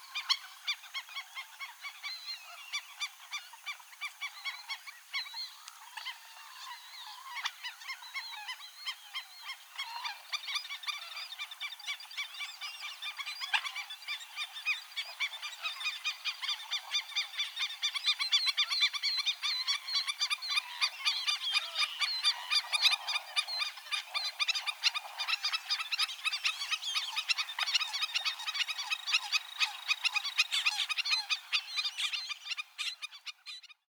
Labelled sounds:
Black-necked Stilt (Himantopus mexicanus)
- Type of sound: call